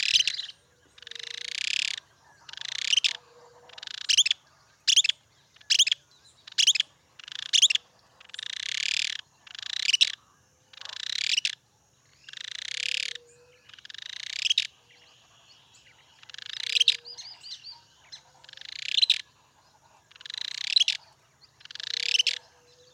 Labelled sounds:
Tawny-crowned Pygmy Tyrant (Euscarthmus meloryphus)
- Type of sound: song